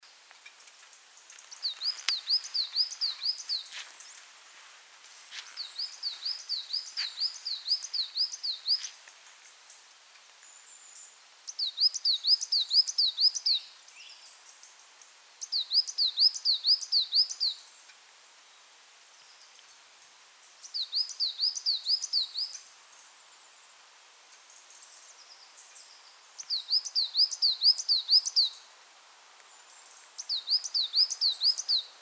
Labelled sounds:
Coal Tit (Periparus ater)
- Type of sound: song
- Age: adult
- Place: Sierra de Francia y Quilamas (near Nava de Francia), Salamanca, Castile and León, Spain
- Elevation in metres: 1100
- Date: 2022-04-02 10:36
- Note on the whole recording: two males